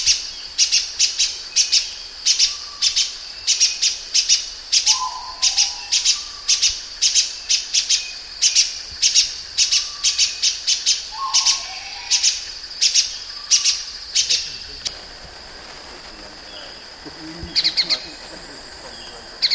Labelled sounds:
Bornean Spiderhunter (Arachnothera everetti)